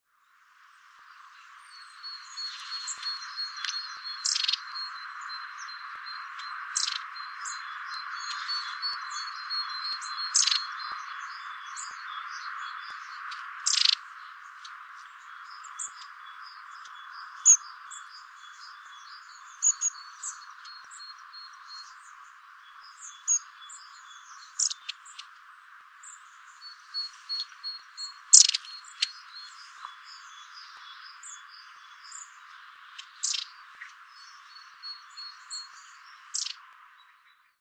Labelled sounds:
Long-tailed Tit (Aegithalos caudatus)
- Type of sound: call
- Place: Corenc, France
- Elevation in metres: 750
- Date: 2012-02-21